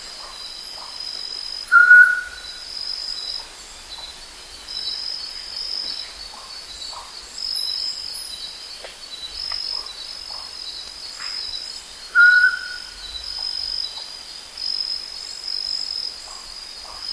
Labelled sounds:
Sulawesi Scops Owl (Otus manadensis)
- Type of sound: song